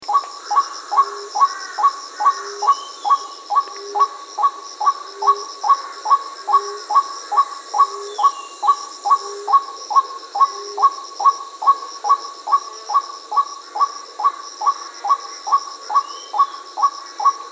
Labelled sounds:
White-breasted Waterhen (Amaurornis phoenicurus)
- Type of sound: song
- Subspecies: phoenicurus
- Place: Ishigaki, Okinawa Prefecture, Japan
- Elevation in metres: 90
- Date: 2013-06-12 08:57